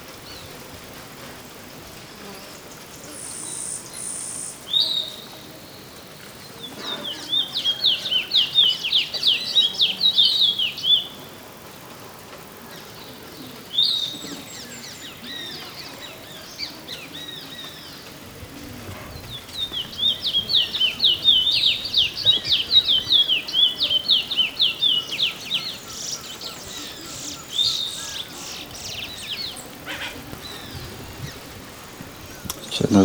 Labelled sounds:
Chestnut-bellied Seed Finch (Sporophila angolensis)
- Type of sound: song